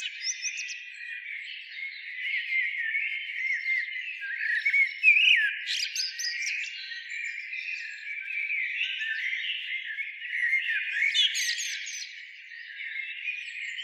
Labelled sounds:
Common Blackbird (Turdus merula)
- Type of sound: song